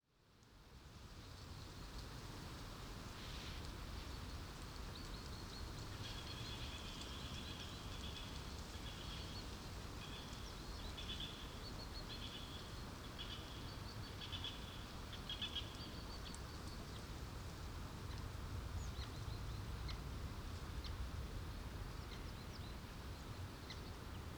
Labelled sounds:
Grey-headed Woodpecker (Picus canus)
- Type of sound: alarm call, call
- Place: Hällögern; Västerbotten, Sweden
- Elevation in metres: 0
- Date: 2022-10-02 05:30
- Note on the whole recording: Calls from migrating bird on passage